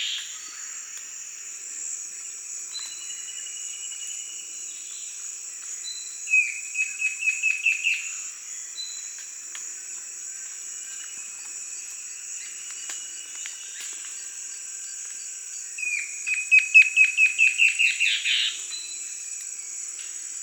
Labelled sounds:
Spix's Warbling Antbird (Hypocnemis striata)
- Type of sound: song